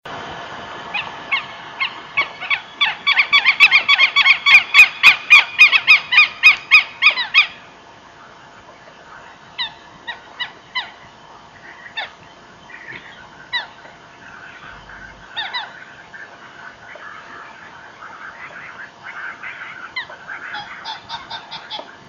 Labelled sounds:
Southern Lapwing (Vanellus chilensis)
- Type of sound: alarm call
- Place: Palmar Largo, Formosa, Argentina
- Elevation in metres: 220
- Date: 2007-07-27 8:55